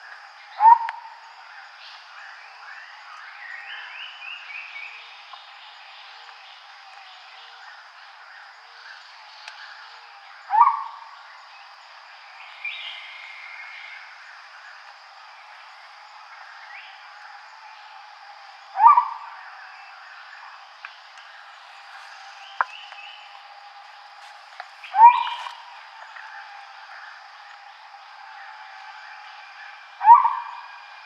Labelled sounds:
Asian Barred Owlet (Glaucidium cuculoides)
- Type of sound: call
- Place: Phu Foi Lom, National Park, Tambon Thap Kung, Amphoe Nong Saeng, Chang Wat Udon Thani, Thailand
- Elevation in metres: 650
- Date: 2018-05-02 09:00